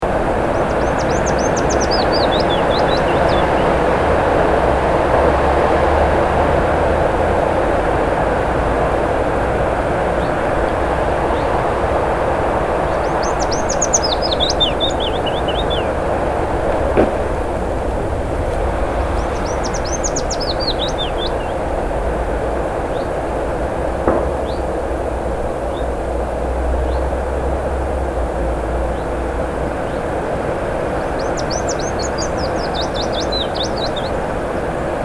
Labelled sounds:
Willow Warbler (Phylloscopus trochilus)
- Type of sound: song
- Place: Harstenhoek, Meijendel, Den Haag, Netherlands
- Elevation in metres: 0
- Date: 2010-04-11 13:00